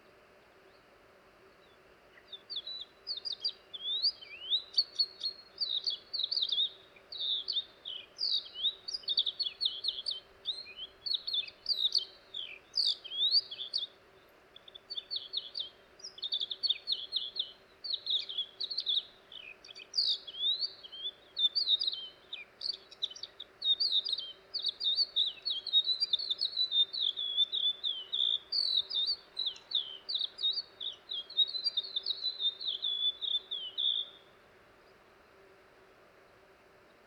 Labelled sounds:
Crested Lark (Galerida cristata)
- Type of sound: song